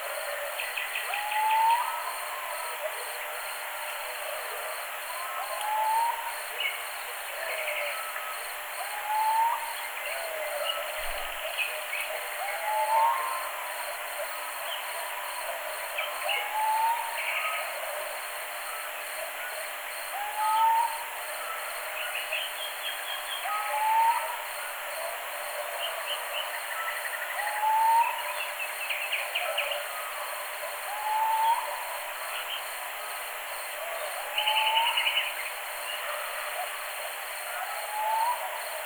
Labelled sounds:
Little Owl (Athene noctua)